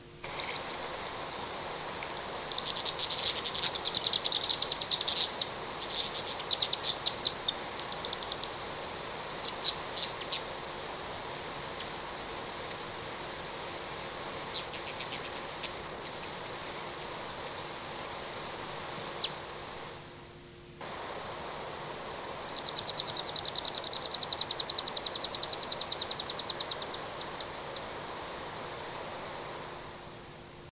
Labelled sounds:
Tawny Tit-Spinetail (Sylviorthorhynchus yanacensis)
- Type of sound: call